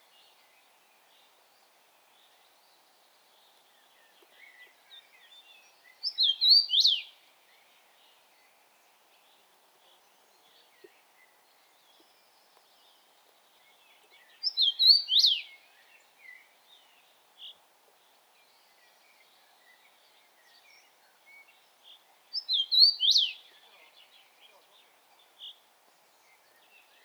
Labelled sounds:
Common Rosefinch (Carpodacus erythrinus)
- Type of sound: song